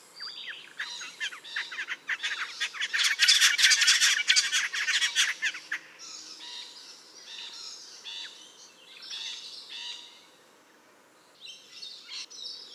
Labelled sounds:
Spangled Drongo (Dicrurus bracteatus)
- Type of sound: call